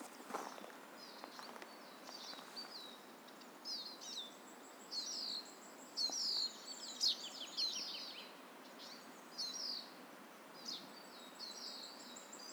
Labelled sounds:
Eurasian Siskin (Spinus spinus)
- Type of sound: flight call
- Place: Albertacce, France
- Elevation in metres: 1200
- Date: 2023-06-28 11:00
- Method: in the hand